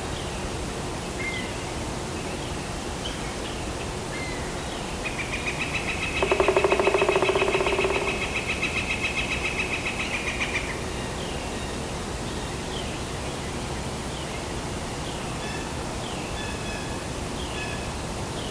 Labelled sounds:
Pileated Woodpecker (Dryocopus pileatus)